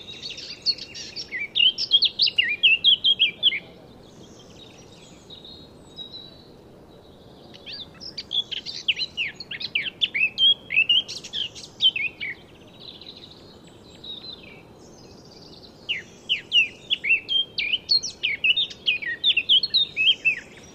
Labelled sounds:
Eurasian Blackcap (Sylvia atricapilla)
- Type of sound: song